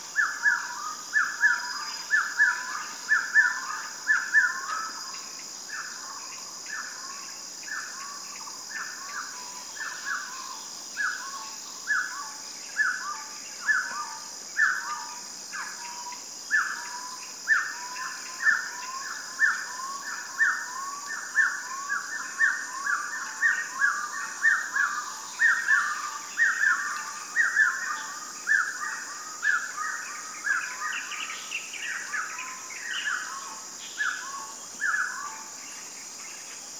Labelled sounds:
Taiwan Partridge (Arborophila crudigularis)